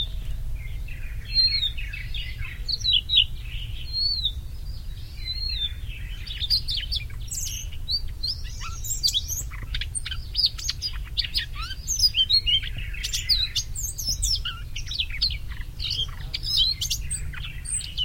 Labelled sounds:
Siberian Rubythroat (Calliope calliope)
- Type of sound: song
- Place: Guangxi province, Yizhou, Beishanzhen, Shizi mountain, China
- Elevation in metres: 240
- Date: 2011-04-11